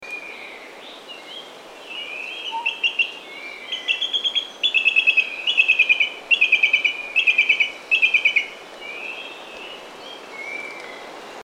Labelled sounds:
Moustached Tinkerbird (Pogoniulus leucomystax)
- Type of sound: song
- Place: Chowo Forest patch, Nyika NP, Zambia
- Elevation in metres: 2200
- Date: 2015-12-01 06:58